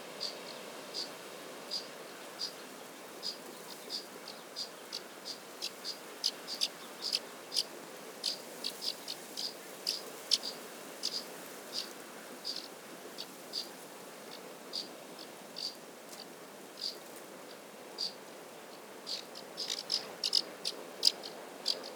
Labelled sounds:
Rock Martin (Ptyonoprogne fuligula)
- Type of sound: flight call